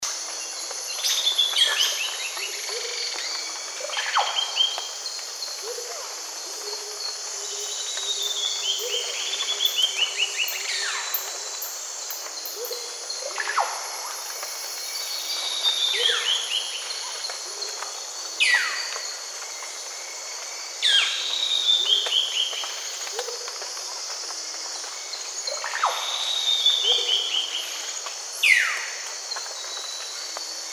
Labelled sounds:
Black-tailed Leaftosser (Sclerurus caudacutus)
- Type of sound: song
- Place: Sacha Lodge, Sucumbios, Ecuador
- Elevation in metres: 250
- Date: 2009-02-22 06:20
- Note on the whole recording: Natural song at dawn from two (countersinging?) birds, unseen, in understory of humid transitional forest